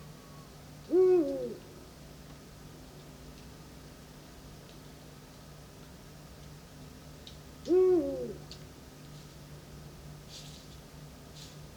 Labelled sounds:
Eurasian Eagle-Owl (Bubo bubo)
- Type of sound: song